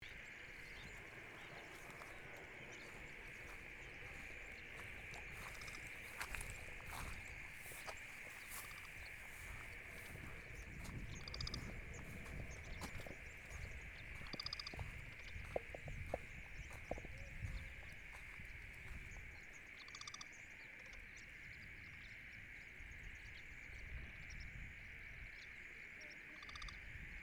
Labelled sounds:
Lesser Moorhen (Paragallinula angulata)
- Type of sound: call, song
- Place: Maputo, Cidade de Maputo, Mozambique
- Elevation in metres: 10
- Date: 2018-02-25 06:30
- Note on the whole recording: The call (song) was a series of 8-10 repeated creaky notes in rapid succession, delivered as a phrase once every 5 seconds or so (11 repetitions in this 58s clip). A second bird was either answering or maybe dueting as a more subtle quieter and lower toned response. It's not clear if the cluck at 43s is a Moorhen (which were also present) or a Lesser Moorhen. This call was delivered before dawn and continued until about 90 minues after sunrise